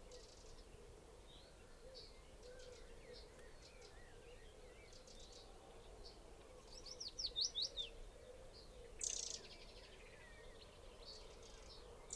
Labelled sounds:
Willow Warbler (Phylloscopus trochilus)
- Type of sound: song